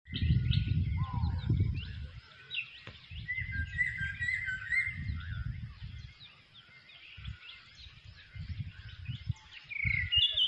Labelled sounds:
Rüppell's Robin-Chat (Cossypha semirufa)
- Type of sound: imitation, song
- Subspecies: intercedens
- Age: adult
- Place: Mandegee farm, oloitoktok, Kenya
- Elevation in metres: 1500
- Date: 2020-11-03 7:57
- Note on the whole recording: bird in well vegetated area near a stream